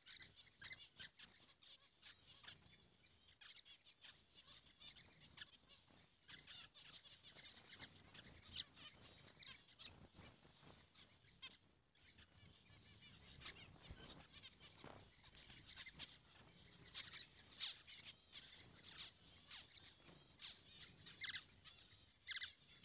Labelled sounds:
Painted Finch (Emblema pictum)